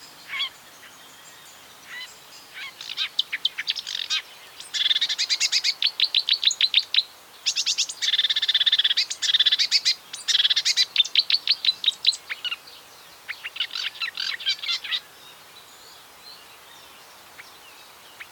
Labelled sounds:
Marsh Warbler (Acrocephalus palustris)
- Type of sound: song